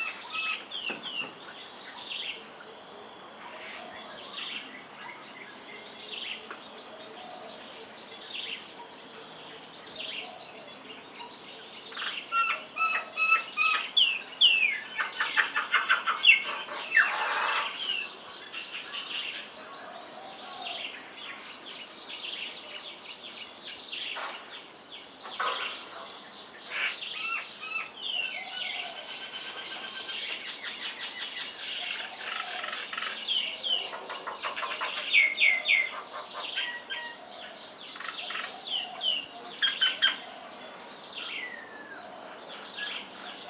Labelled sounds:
Common Myna (Acridotheres tristis)
- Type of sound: song